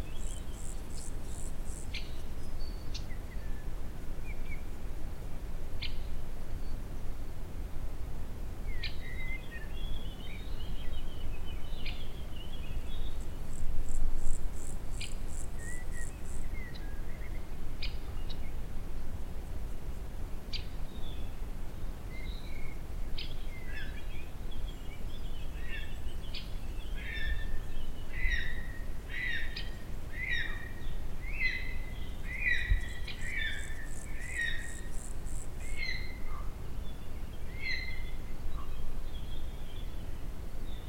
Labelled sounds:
Lesser Spotted Eagle (Clanga pomarina)
- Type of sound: call